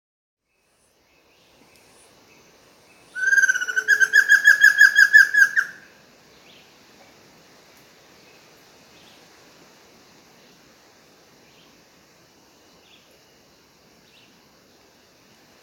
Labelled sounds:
Giant Antshrike (Batara cinerea)
- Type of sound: song
- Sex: male
- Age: adult
- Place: Karadya Birding Lodge, Argentina
- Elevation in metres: 400
- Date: 2021-05-08 10:30